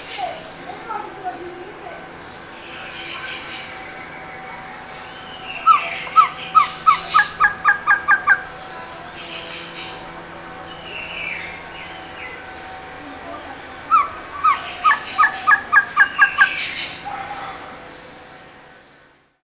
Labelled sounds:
Blackish-grey Antshrike (Thamnophilus nigrocinereus)